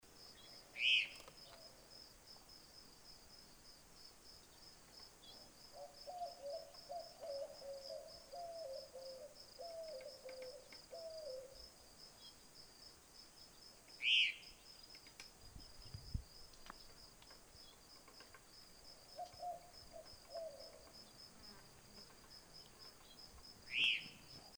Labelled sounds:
Cassin's Kingbird (Tyrannus vociferans)
- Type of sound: call
- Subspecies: vociferans
- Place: Portal, Arizona, United States
- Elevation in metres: 1400
- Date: 2012-06-15 19:06